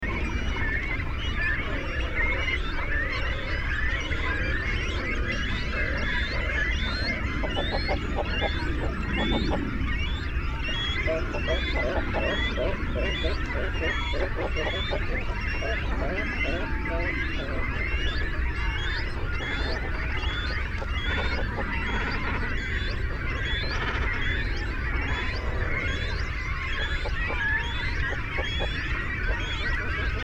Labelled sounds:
Great Cormorant (Phalacrocorax carbo)
- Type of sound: call, song
- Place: Dune reserve near Castricum, Noord-Holland, Netherlands
- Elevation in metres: 0
- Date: 2009-04-23 19:44
- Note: Recording of birds in a breeding colony. High calls probably nestling, deep grunts calls of adult birds upon approaching each other